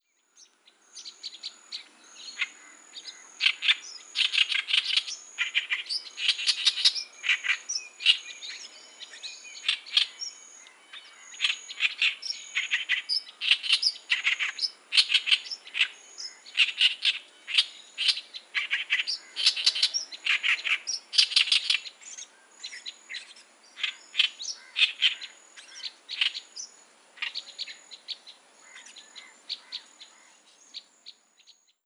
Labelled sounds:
Oriental Reed Warbler (Acrocephalus orientalis)
- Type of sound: song, subsong
- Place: Singapore Kranji Marshes, Singapore
- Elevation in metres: 0
- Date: 2021-04-26 10:00